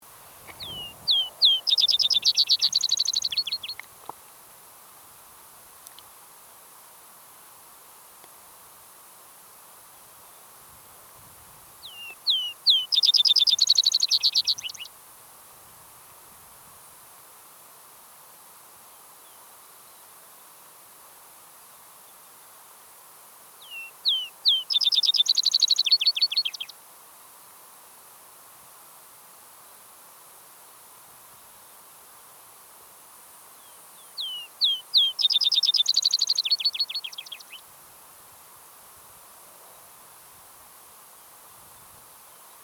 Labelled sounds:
Vesper Sparrow (Pooecetes gramineus)
- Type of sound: song
- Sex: male
- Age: adult, uncertain
- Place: Owyhee Grasslands, Elko County, Nevada, United States
- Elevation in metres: 1800
- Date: 2021-06-25 09:00
- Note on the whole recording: About 10m away in grassland dominated by bunch grasses with sparse shrub component